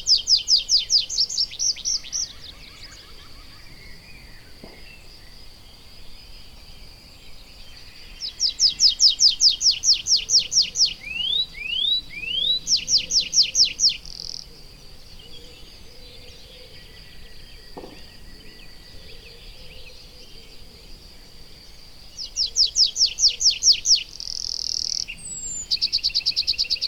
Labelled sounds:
Tree Pipit (Anthus trivialis)
- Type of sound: song